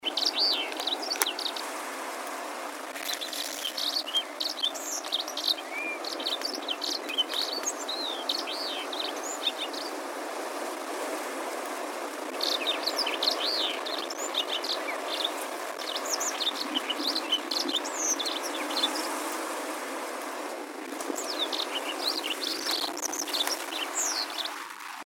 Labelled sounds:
Brimstone Canary (Crithagra sulphurata)
- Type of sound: song
- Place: Maji Moto, Osupuko, Narok County, Kenya
- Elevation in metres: 1900
- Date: 2019-09-19 08:00